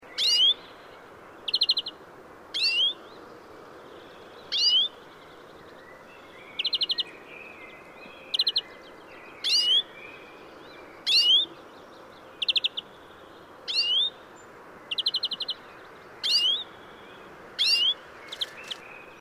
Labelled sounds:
European Greenfinch (Chloris chloris)
- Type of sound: call
- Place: Plans de la Vinya nova, Collbató, Catalunya, Spain
- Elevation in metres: 440
- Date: 2015-05-12 17:29